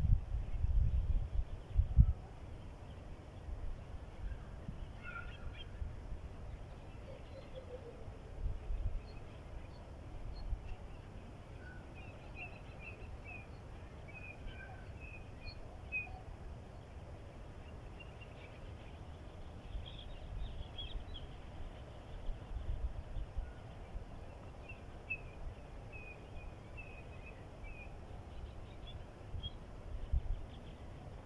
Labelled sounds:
Grasshopper Buzzard (Butastur rufipennis)
- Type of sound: call